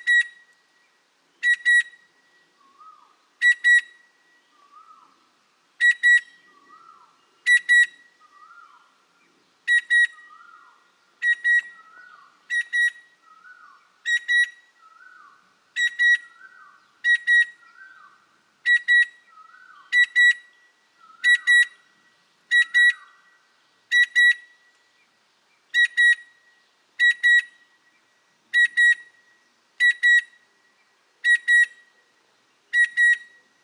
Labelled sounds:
Chestnut-winged Cuckoo (Clamator coromandus)